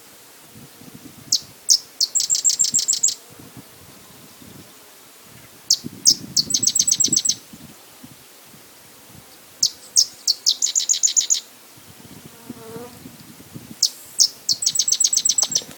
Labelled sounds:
Grass Wren (Cistothorus platensis)
- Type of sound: song